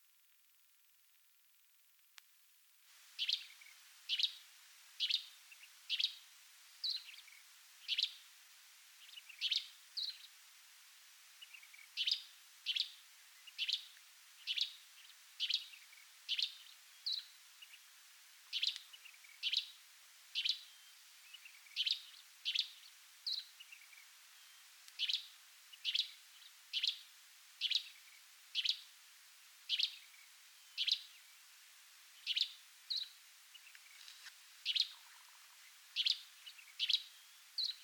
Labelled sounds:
American Grey Flycatcher (Empidonax wrightii)
- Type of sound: dawn song